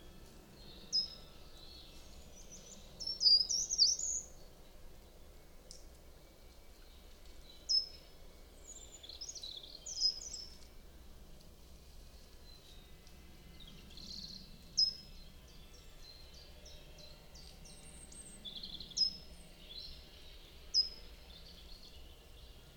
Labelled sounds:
Short-toed Treecreeper (Certhia brachydactyla)